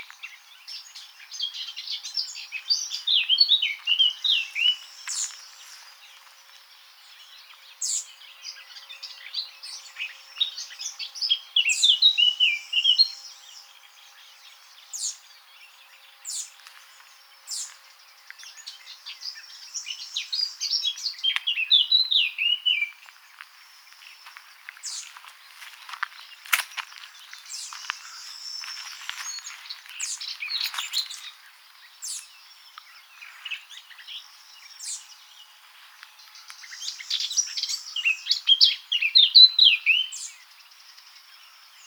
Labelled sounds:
Eurasian Blackcap (Sylvia atricapilla)
- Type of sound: song
- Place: Ervedal, Avis, Portalegre, Portugal
- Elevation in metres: 200
- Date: 2022-05-17 07:30